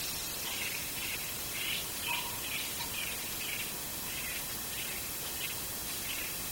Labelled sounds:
Grey-eyed Bulbul (Iole propinqua)
- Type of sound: call
- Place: (Phnom Aoral) ឃុំ ត្រពាំងជោ, ស្រុកឱរ៉ាល់, ខេត្តកំពង់ស្ពឺ, Cambodia
- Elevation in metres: 1700
- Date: 2015-02-14 09:30